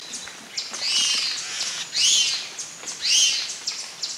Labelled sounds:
Zimmer's Flatbill (Tolmomyias assimilis)
- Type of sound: song
- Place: km 88 area, Bolivar, Venezuela
- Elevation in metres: 100
- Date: 2002-07-25 07:30
- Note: ID certainty 100%. (Archiv. tape 152 side B track 9 seq. B)